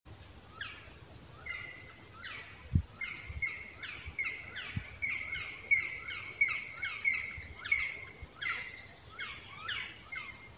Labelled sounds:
Black Woodpecker (Dryocopus martius)
- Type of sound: call, duet
- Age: adult
- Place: Klokočevik, Općina Garčin, Brodsko-posavska županija, Croatia
- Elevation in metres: 200
- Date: 2021-02-23 09:30
- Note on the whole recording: Courtship between three individuals; they were present for about two minutes and then flew further away chasing one another